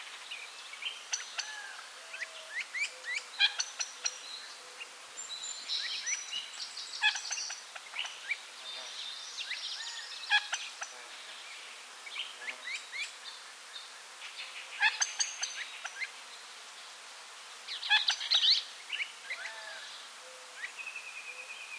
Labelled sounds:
Nutting's Flycatcher (Myiarchus nuttingi)
- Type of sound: call